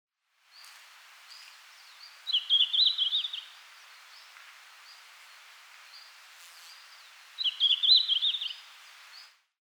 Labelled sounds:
Red-flanked Bluetail (Tarsiger cyanurus)
- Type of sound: song
- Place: Berel, Altai, Kazakhstan
- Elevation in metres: 1200
- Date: 2013-07-04 18:00